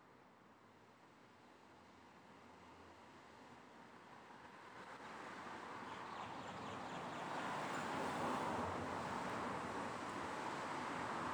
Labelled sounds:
Common Myna (Acridotheres tristis)
- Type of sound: song